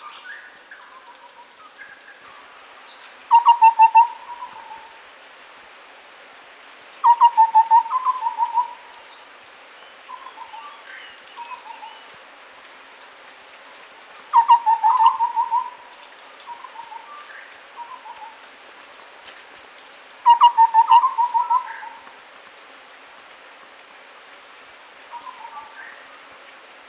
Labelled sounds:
Sri Lanka Scimitar Babbler (Pomatorhinus melanurus)
- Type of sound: song
- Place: Arrenga Pool, Nuwara Eliya, Central Province, Sri Lanka
- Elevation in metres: 2200
- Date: 2007-03-11 08:00